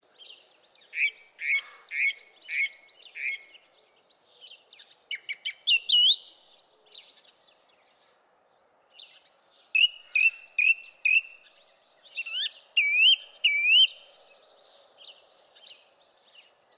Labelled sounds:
Song Thrush (Turdus philomelos)
- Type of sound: call, song
- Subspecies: clarkei
- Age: adult
- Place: Great Britain (near Pendleton), Lancashire, England, United Kingdom
- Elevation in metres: 120
- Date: 2020-04-14 06:30